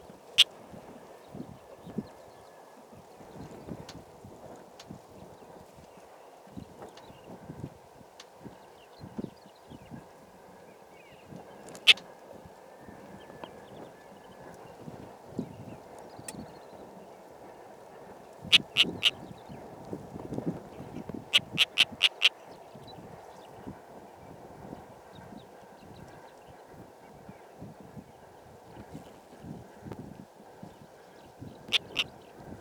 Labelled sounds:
Sociable Lapwing (Vanellus gregarius)
- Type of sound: call
- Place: Zharma District, East Kazakhstan Region, Kazakhstan
- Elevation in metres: 480
- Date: 2014-05-28 12:30